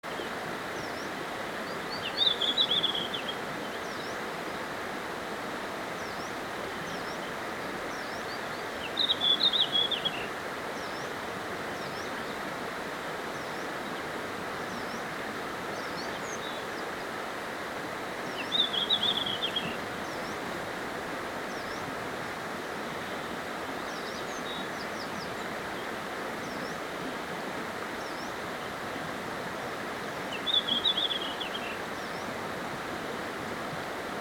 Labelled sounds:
Red-flanked Bluetail (Tarsiger cyanurus)
- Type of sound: song
- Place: Momskiy Natsional'nyy Ulus, Sakha Republic, Russian Federation
- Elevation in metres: 460
- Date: 2021-06-11 03:00